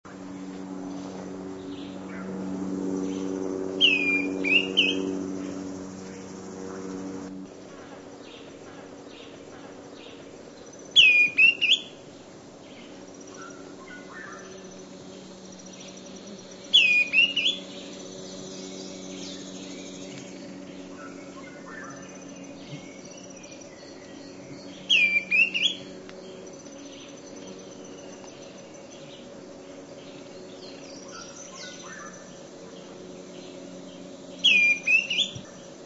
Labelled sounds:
Greenish Schiffornis (Schiffornis virescens)
- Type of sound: song
- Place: Iguazu National Park, Misiones, Argentina
- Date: 1992-11-12